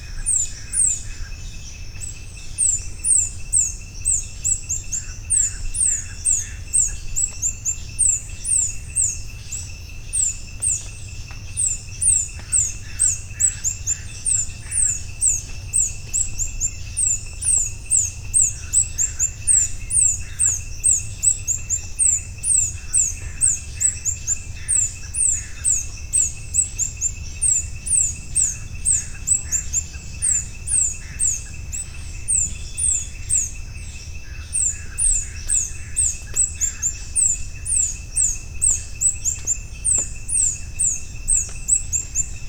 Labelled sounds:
Reddish Hermit (Phaethornis ruber)
- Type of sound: song